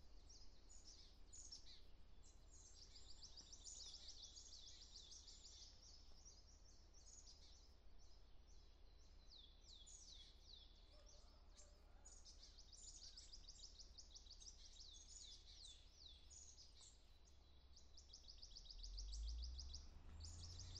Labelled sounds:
Pere David's Tit (Poecile davidi)
- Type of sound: song